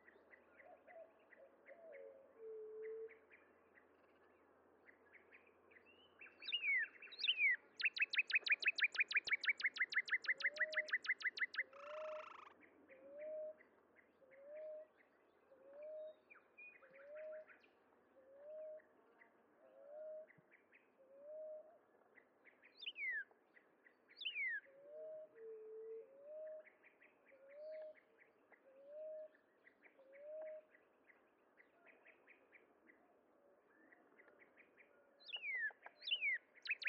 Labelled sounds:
Common Ground Dove (Columbina passerina)
- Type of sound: song